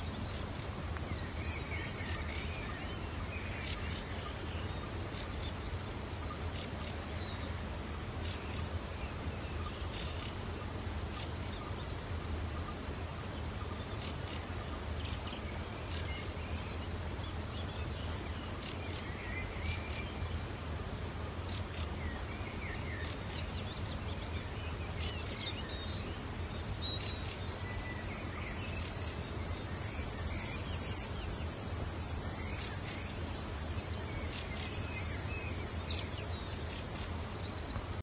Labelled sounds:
Common Grasshopper Warbler (Locustella naevia)
- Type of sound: song